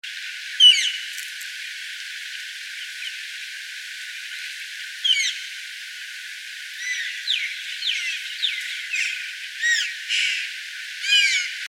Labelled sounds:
Alexandrine Parakeet (Psittacula eupatria)
- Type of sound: call
- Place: Tambon Khwan Mueang, Amphoe Bang Pahan, Chang Wat Phra Nakhon Si Ayutthaya, Thailand
- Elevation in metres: 10
- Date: 2017-02-12 16:00